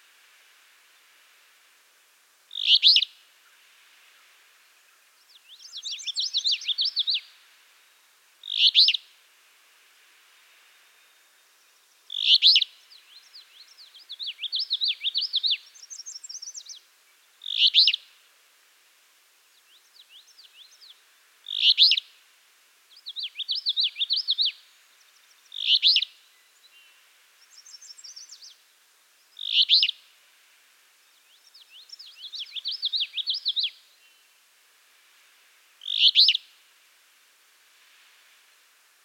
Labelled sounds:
Alder Flycatcher (Empidonax alnorum)
- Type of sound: song